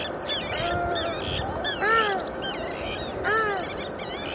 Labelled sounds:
Ruddy Shelduck (Tadorna ferruginea)
- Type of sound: call
- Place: Kavadi Pat, Pune, Maharashtra, India
- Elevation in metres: 550
- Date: 2011-01-19 10:46